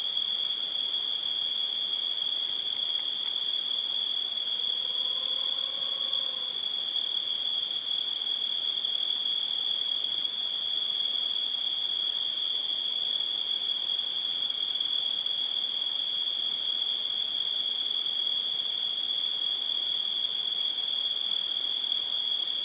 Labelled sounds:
West Peruvian Screech Owl (Megascops roboratus)
- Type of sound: song